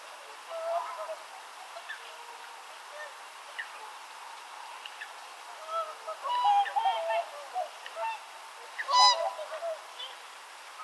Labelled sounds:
Whooper Swan (Cygnus cygnus)